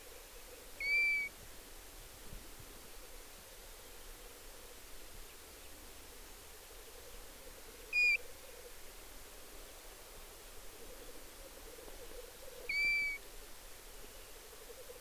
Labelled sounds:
European Golden Plover (Pluvialis apricaria)
- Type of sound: call